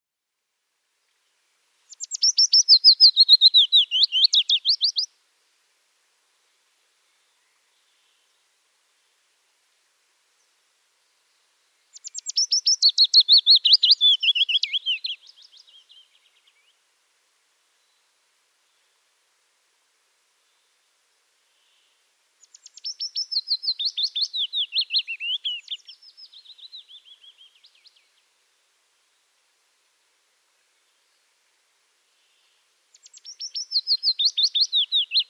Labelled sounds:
Willow Warbler (Phylloscopus trochilus)
- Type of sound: song
- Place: Sør-Fron, Oppland, Norway
- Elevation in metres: 800
- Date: 2017-05-29 06:30